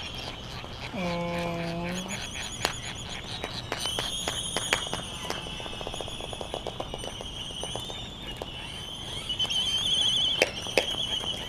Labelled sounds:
Laysan Albatross (Phoebastria immutabilis)